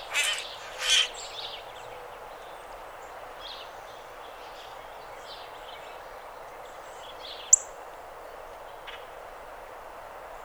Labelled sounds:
Common Grackle (Quiscalus quiscula)
- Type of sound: song